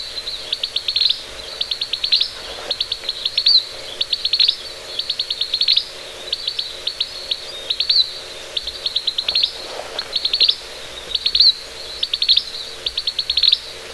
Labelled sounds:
Black-capped Flycatcher (Empidonax atriceps)
- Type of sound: dawn song
- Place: Bajo Gloria, Genesis II Natural Area, Costa Rica
- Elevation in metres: 2300
- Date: 1992-03-24 06:15